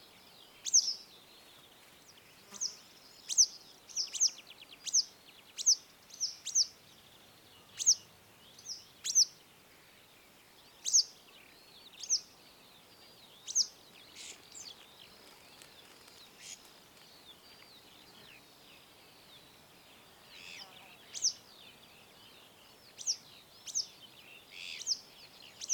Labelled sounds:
Western Yellow Wagtail (Motacilla flava)
- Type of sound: alarm call
- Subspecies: flava
- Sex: female, male
- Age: adult
- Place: Gmina Kościan (near Łagiewniki), Kościan County, Greater Poland Voivodeship, Poland
- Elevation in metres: 70
- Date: 2022-06-12 11:56
- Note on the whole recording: Tree line and shrubs along a bypath in a meadows complex in a small river valley. Pair adult, one with a food. Third bird approach. Calls from a poplar top and in flight. No edit